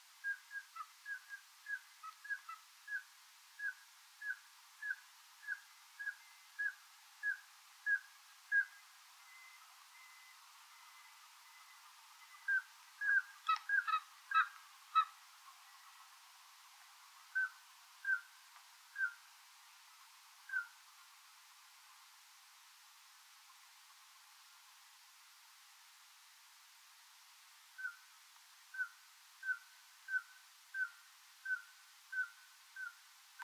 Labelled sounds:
Common Scoter (Melanitta nigra)
- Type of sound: nocturnal flight call